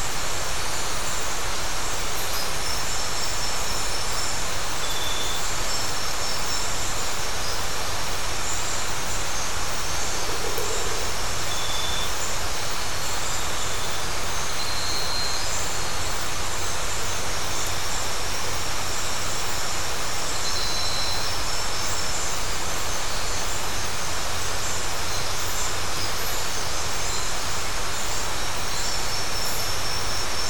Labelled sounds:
Band-bellied Owl (Pulsatrix melanota)
- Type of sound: song